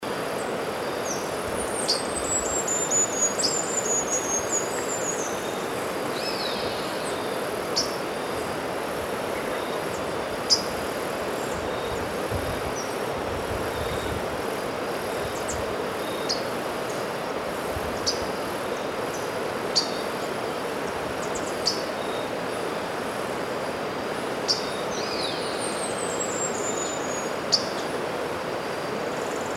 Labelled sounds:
Golden-eyed Flowerpiercer (Diglossa glauca)
- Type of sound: song
- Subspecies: tyrianthina
- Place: Napo: km 11.6 Narupa-Loreto road, Ecuador
- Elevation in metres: 1350
- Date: 2005-03-27 11:45